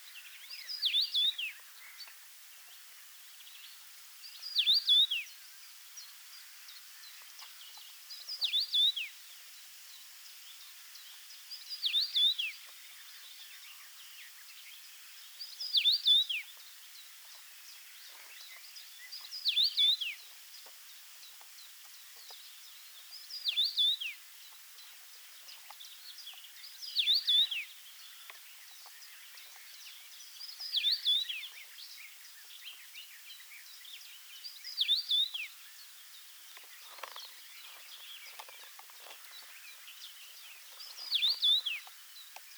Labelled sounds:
Common Rosefinch (Carpodacus erythrinus)
- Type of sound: song